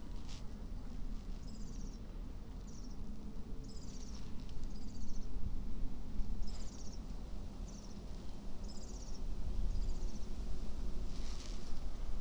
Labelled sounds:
European Serin (Serinus serinus)
- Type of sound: call, flight call
- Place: Paphos, Paphos, Cyprus
- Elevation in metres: 0
- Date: 2023-04-03 12:30